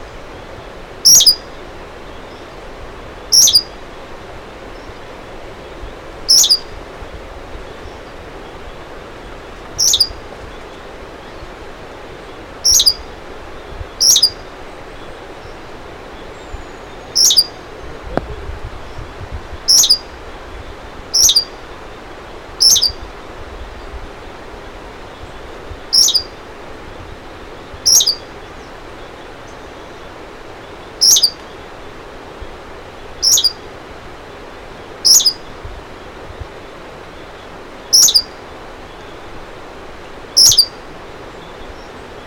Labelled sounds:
Tepui Wren (Troglodytes rufulus)
- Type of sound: call
- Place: Acampamento base do Monte Roraima, Venezuela
- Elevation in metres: 1900
- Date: 2017-02-06 07:00